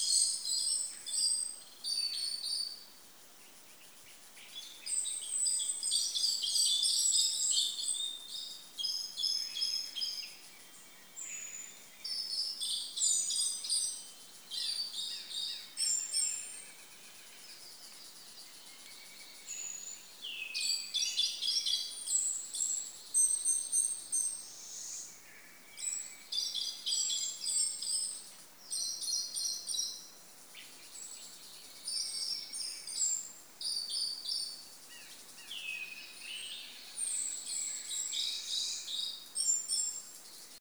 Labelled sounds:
Blacksmith Thrush (Turdus subalaris)
- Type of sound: song